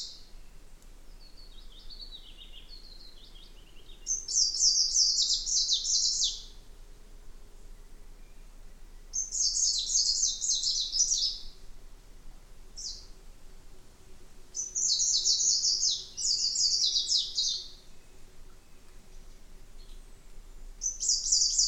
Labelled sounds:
Greenish Warbler (Phylloscopus trochiloides)
- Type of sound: song